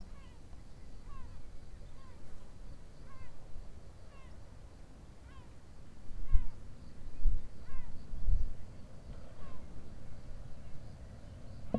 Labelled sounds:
Yellow-legged Gull (Larus michahellis)
- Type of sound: flight call
- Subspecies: atlantis
- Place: Aeroporto de Santa Maria(Sul), Vila do Porto, Azores, Portugal
- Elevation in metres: 90
- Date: 2023-04-01 15:23